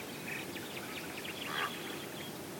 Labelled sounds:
Little Egret (Egretta garzetta)
- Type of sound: nocturnal flight call
- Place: Solsonès (near Solsona), Lleida, Catalunya, Spain
- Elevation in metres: 700
- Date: 2021-04-28 01:00